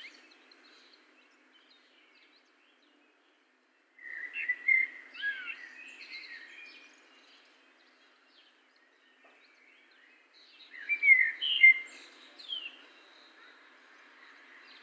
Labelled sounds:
Common Blackbird (Turdus merula)